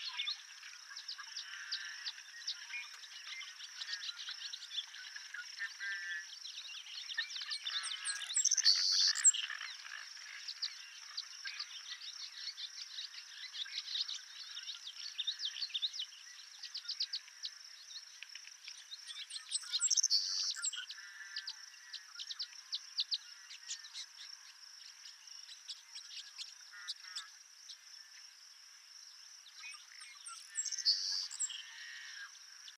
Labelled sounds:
Savannah Sparrow (Passerculus sandwichensis)
- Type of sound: song